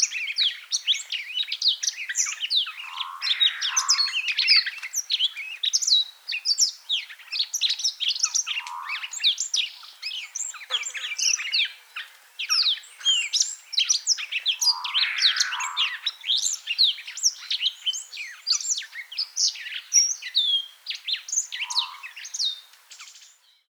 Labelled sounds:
Black-throated Canary (Crithagra atrogularis)
- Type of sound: song